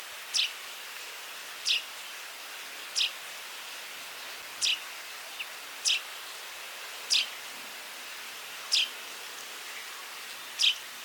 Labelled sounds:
Common Chaffinch (Fringilla coelebs)
- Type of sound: call
- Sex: male
- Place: Rodersdorf, Dorneck, Solothurn, Switzerland
- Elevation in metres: 360
- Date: 2018-03-03 17:00
- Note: male bird calling beside a female